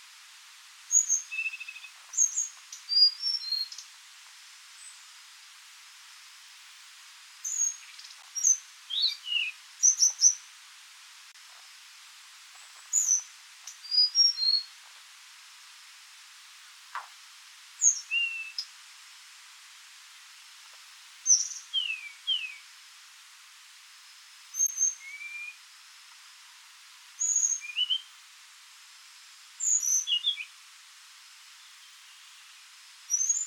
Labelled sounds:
Sunda Blue Flycatcher (Cyornis caerulatus)